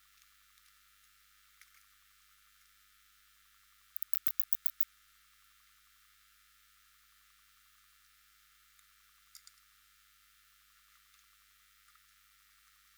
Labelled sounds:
Dodecanese Bright Bush-cricket (Poecilimon deplanatus)
- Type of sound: calling song